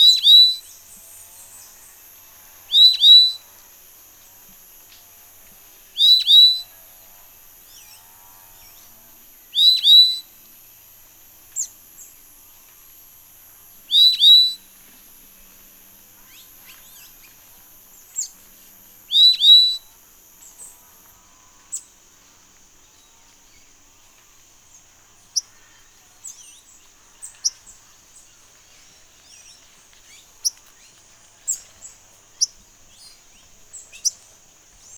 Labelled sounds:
Velvet-fronted Euphonia (Euphonia concinna)
- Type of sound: call